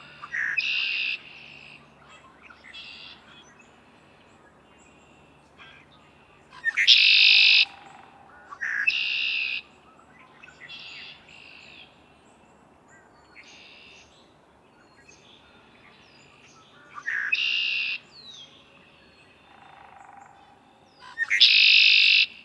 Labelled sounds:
Red-winged Blackbird (Agelaius phoeniceus)
- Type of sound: call